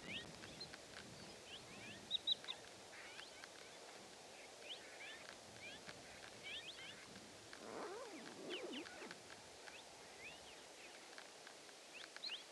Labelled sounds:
Mongolian Finch (Bucanetes mongolicus)
- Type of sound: nocturnal flight call